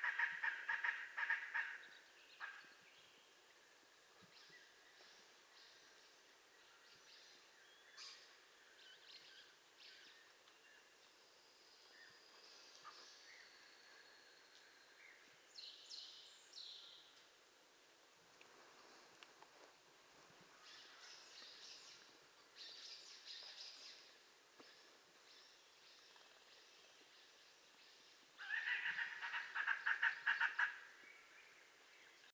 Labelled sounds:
Spotted Wren (Campylorhynchus gularis)